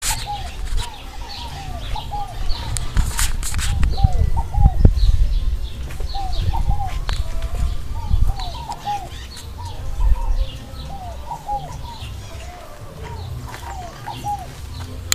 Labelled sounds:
Scaled Dove (Columbina squammata)
- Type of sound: song
- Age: adult
- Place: Arenópolis, Goiás, Brazil
- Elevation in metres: 420
- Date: 2020-12-02 07:32
- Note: At urban area with Jaine Silveira Alves